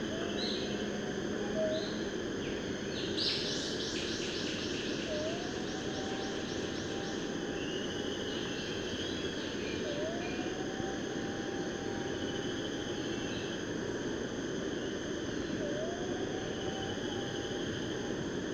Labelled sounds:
Taiwan Green Pigeon (Treron formosae)
- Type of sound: song